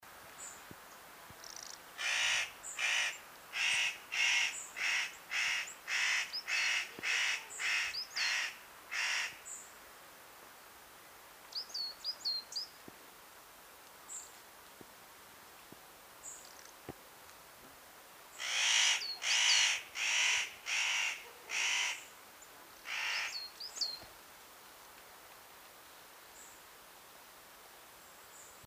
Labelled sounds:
Spotted Nutcracker (Nucifraga caryocatactes)
- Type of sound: call
- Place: Bečov nad Teplou, Karlovarský kraj, Czech Republic
- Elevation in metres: 500
- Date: 2021-08-30 10:19